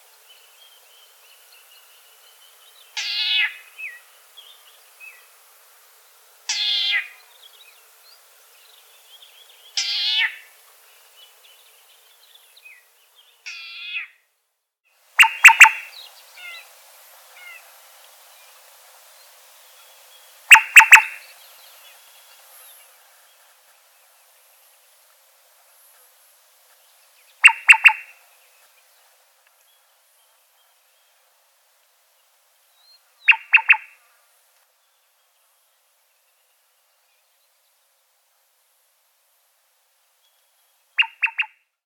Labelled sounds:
Crimson-breasted Shrike (Laniarius atrococcineus)
- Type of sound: call